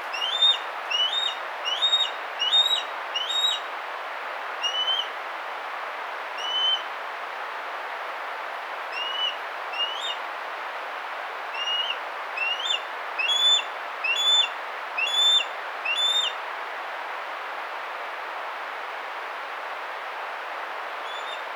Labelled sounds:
Harris's Hawk (Parabuteo unicinctus)